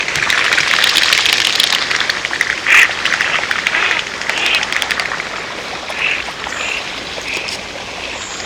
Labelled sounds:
Common Pochard (Aythya ferina)
- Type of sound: flight call
- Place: Annet-sur-Marne, Seine-et-Marne, Île-de-France, France
- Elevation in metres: 40
- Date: 2019-11-16 09:00